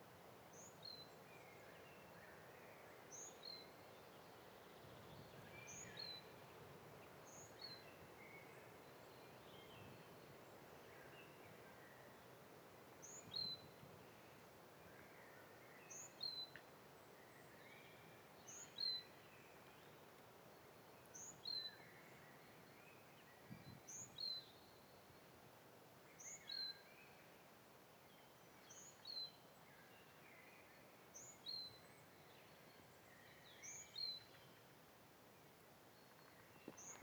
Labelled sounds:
Great Tit (Parus major)
- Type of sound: call